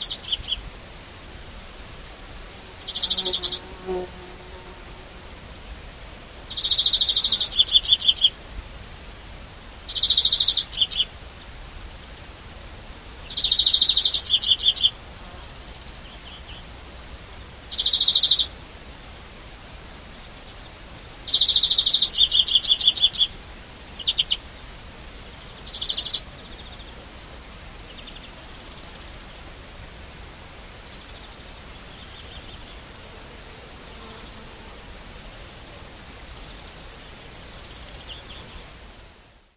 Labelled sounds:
European Greenfinch (Chloris chloris)
- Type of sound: song